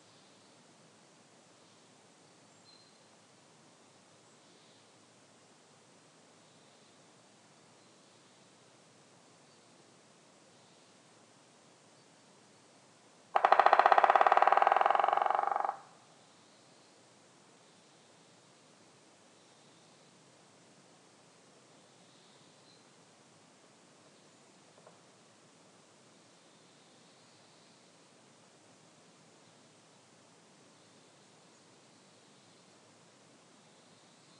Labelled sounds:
White-backed Woodpecker (Dendrocopos leucotos)
- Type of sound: drumming